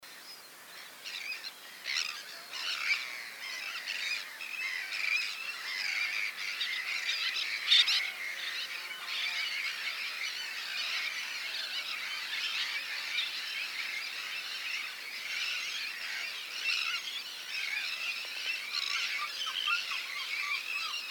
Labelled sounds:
Sandwich Tern (Thalasseus sandvicensis)
- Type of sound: flight call
- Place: Pagham Harbour, nr Church Norton, West Sussex, England, United Kingdom
- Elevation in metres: 10
- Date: 2019-07-29 14:24